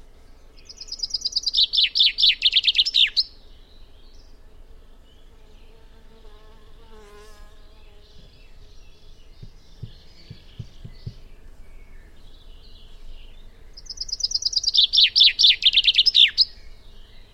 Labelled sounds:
Common Chaffinch (Fringilla coelebs)